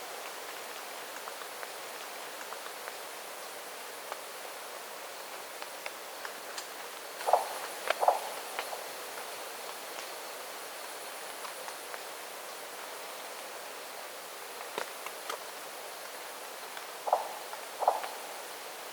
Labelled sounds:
Cinnabar Boobook (Ninox ios)
- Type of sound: song